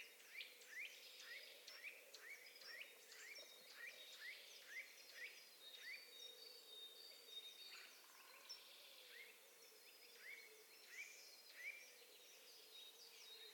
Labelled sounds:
Eurasian Nuthatch (Sitta europaea)
- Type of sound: call